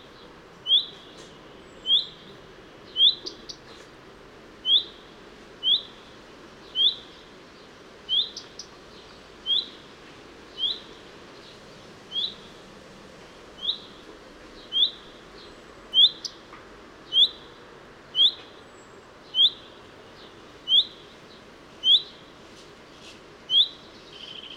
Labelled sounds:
Common Redstart (Phoenicurus phoenicurus)
- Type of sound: call